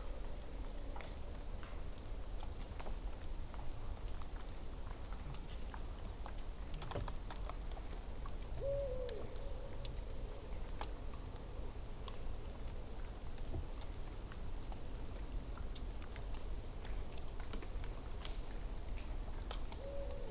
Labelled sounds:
Eurasian Eagle-Owl (Bubo bubo)
- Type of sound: song